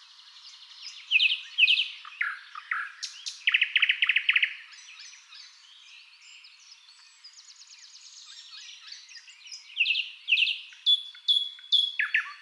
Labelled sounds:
Thrush Nightingale (Luscinia luscinia)
- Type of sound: song